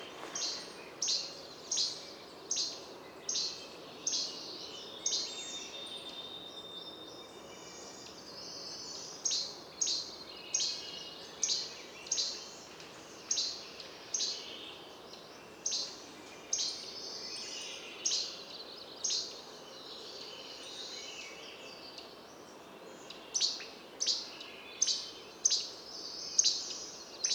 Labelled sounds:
Least Flycatcher (Empidonax minimus)
- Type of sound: call
- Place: Domano Park, Canada
- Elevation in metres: 600
- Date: 2022-07-07 07:30